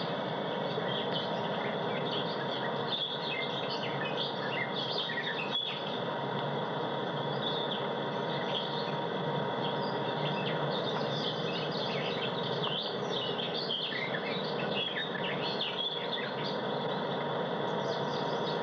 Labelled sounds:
Garden Warbler (Sylvia borin)
- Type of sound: song